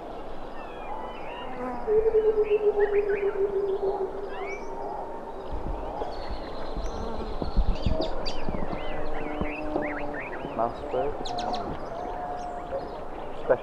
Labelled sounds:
Burchell's Coucal (Centropus burchellii)
- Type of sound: song